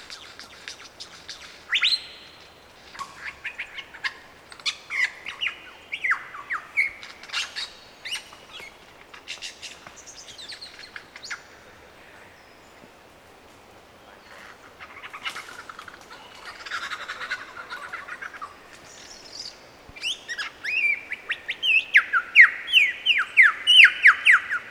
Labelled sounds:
Superb Lyrebird (Menura novaehollandiae)
- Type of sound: song